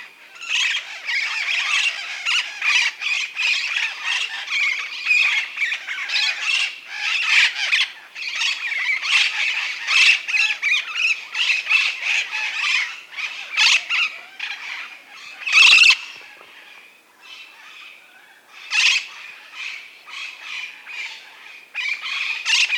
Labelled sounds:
Slender-billed Parakeet (Enicognathus leptorhynchus)